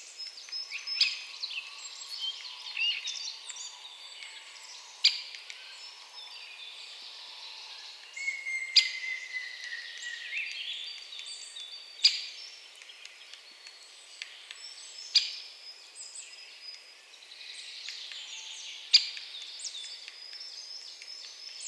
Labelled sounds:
Grey-headed Woodpecker (Picus canus)
- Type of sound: song